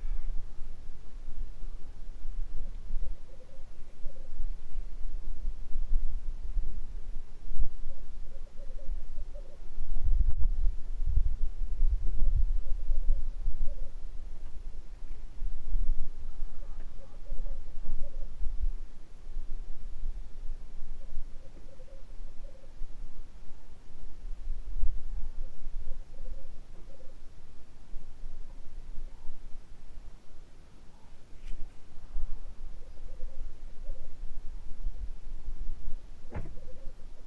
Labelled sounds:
Black Grouse (Lyrurus tetrix)